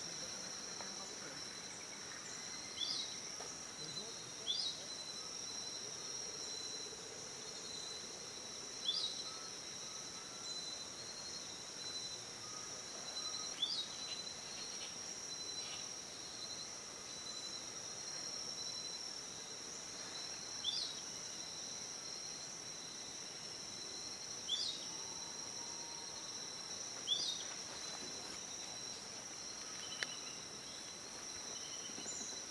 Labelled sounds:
Piratic Flycatcher (Legatus leucophaius)
- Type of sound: song